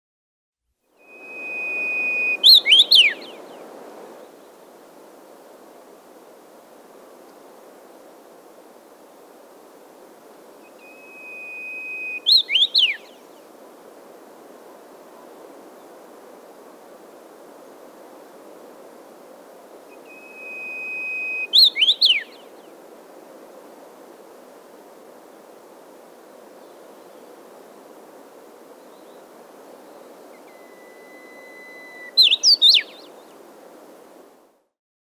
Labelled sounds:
Brown-flanked Bush Warbler (Horornis fortipes)
- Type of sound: song
- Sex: male
- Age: adult
- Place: Saisema monastery, lower Apsuwa valley, Sankhuwasabha (near Yaphu), Koshi, Eastern Development Region, Nepal
- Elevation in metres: 2400
- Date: 1990-04-05 07:15